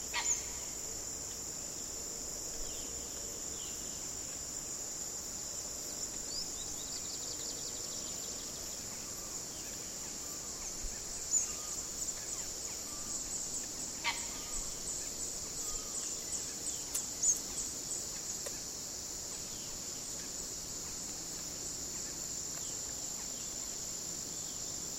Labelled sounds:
Halmahera Paradise-crow (Lycocorax pyrrhopterus)
- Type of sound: call